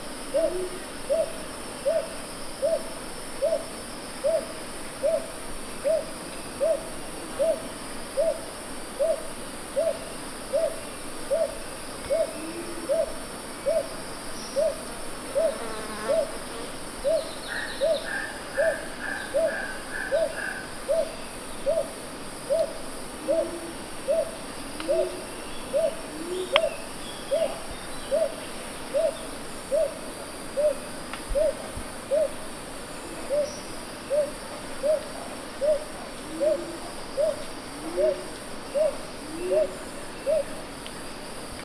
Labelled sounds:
Bronze Ground Dove (Pampusana beccarii)
- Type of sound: song